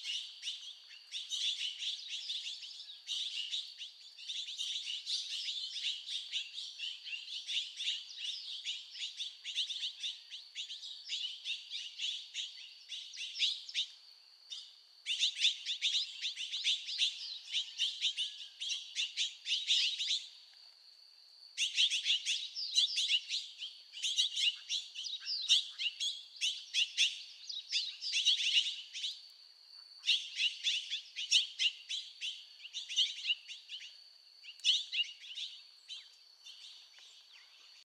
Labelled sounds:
Mexican Jay (Aphelocoma wollweberi)
- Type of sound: call